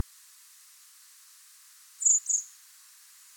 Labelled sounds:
Common Blackbird (Turdus merula)
- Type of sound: flight call
- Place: Maarn, Utrechtse Heuvelrug, Utrecht, Netherlands
- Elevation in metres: 10
- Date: 2018-11-17 22:00